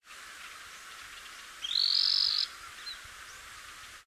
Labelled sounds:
Yellow-billed Tit-Tyrant (Anairetes flavirostris)
- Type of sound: song
- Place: Santa Eulalia Valley, Lima, Peru
- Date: 2008-08-10 07:00
- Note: ID certainty 80%. (Archiv. tape 539 side A track 135 seq. A)